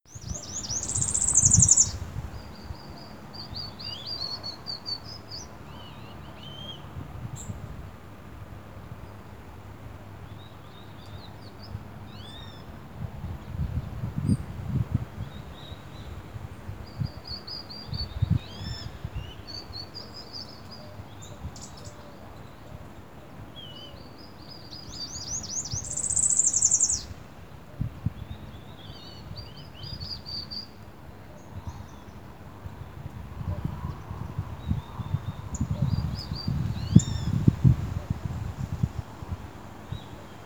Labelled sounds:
Tropical Parula (Setophaga pitiayumi)
- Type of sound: song
- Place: Ituzaingó, Corrientes, Argentina
- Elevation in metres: 70
- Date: 2017-07-08 08:00